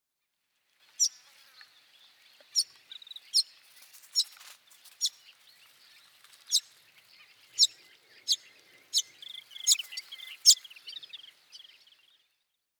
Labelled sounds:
White-plumed Honeyeater (Ptilotula penicillata)
- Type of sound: call
- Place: Bowra Station, near Cunnamulla, Queensland, Australia
- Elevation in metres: 200
- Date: 2015-10-15 16:00